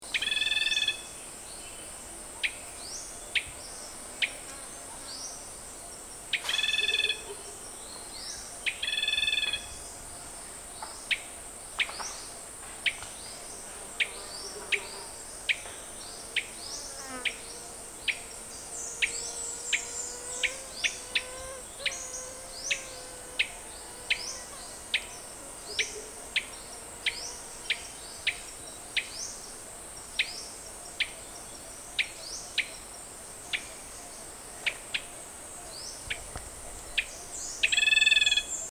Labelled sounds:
White-eared Tailorbird (Orthotomus cinereiceps)
- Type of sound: call
- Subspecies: obscurior
- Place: Mindanao; Zamboanga, Intake, Philippines
- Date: 2009-12-07
- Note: Previously published on AVoCet as AV8115. Certainty: 100%. ID determined by: not specifically indicated; recordist normally sees birds recorded and indicates if any question. GPS: estimate